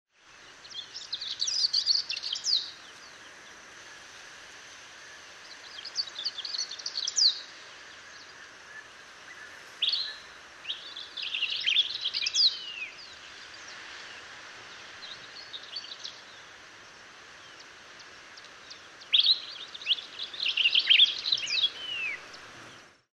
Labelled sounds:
Cape Grassbird (Sphenoeacus afer)
- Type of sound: song
- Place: Kurisa Moya, Tzaneen, Limpopo, South Africa
- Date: 2013-02-05 15:00